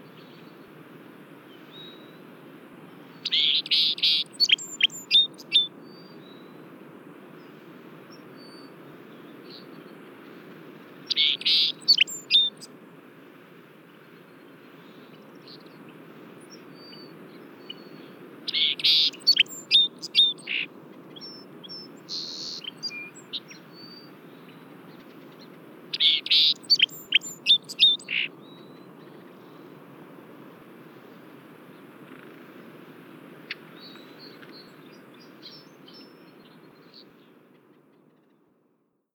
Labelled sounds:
Song Sparrow (Melospiza melodia)
- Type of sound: song